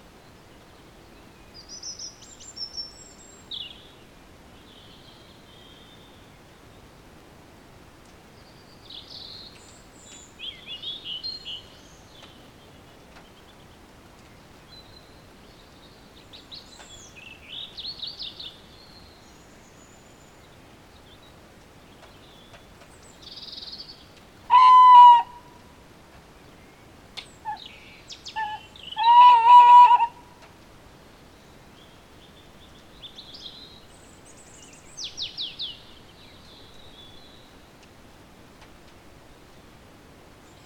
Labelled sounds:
Tawny Owl (Strix aluco)
- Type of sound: song